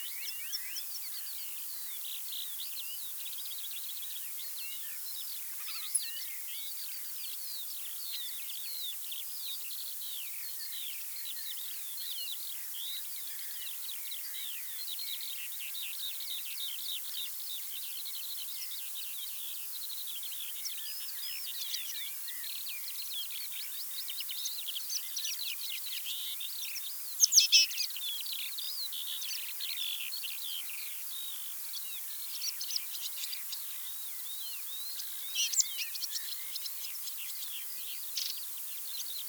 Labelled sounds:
Red-backed Shrike (Lanius collurio)